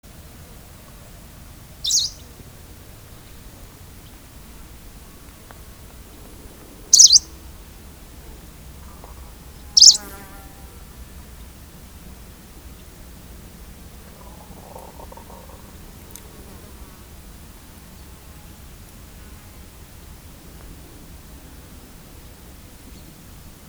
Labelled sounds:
Green Warbler (Phylloscopus nitidus)
- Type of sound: call
- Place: Abchasia, Pizunda, Georgia
- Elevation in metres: 80
- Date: 2014-08-23 08:00